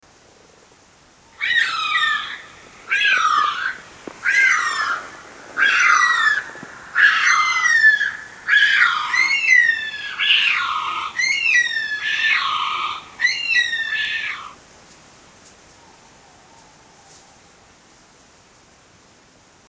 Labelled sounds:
Okarito Kiwi (Apteryx rowi)
- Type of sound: call
- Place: Okarito, Westland District, West Coast, New Zealand
- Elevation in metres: 10
- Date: 2016-12-26 23:00